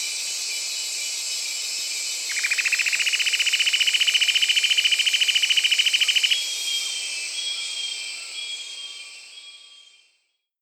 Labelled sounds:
Chestnut-belted Gnateater (Conopophaga aurita)
- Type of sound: song
- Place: Reserva Natural Palmarí, Rio Javarí, AM, Brazil
- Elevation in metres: 80
- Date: 2018-09-05 09:30